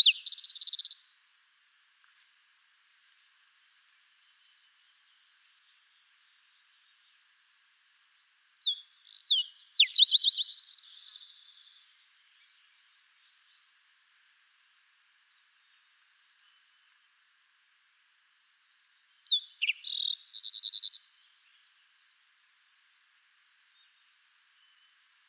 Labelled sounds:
Green-tailed Towhee (Pipilo chlorurus)
- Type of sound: song